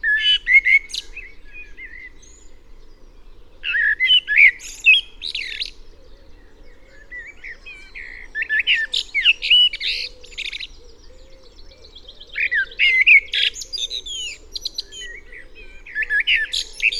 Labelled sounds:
Common Blackbird (Turdus merula)
- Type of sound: song